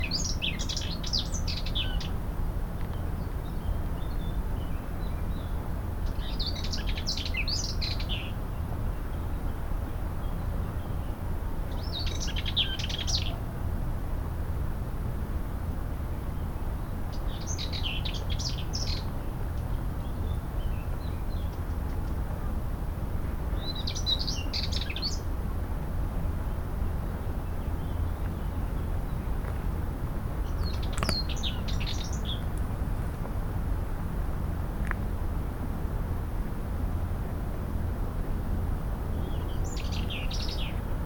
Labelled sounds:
Eastern Subalpine Warbler (Curruca cantillans)
- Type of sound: song
- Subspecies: cantillans
- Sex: male
- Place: Nago-torbole, Trentino, Trentino-Alto Adige, Italy
- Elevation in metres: 200
- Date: 2021-05-22 10:50